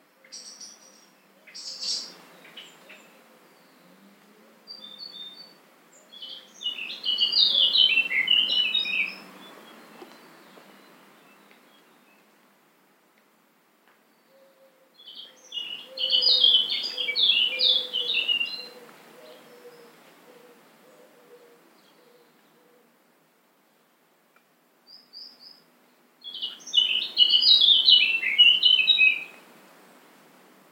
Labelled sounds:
Eurasian Blackcap (Sylvia atricapilla)
- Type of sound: song